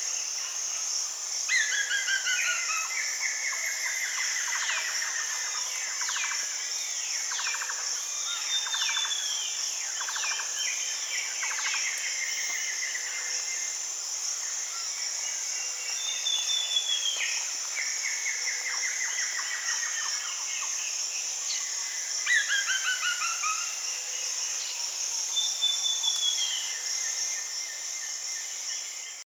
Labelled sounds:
Rufous Twistwing (Cnipodectes superrufus)
- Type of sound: song